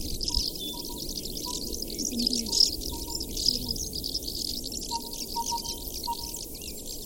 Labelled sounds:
Asian House Martin (Delichon dasypus)
- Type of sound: call
- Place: Jiuzhaigou, China
- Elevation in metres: 2300
- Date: 2015-05-29 11:00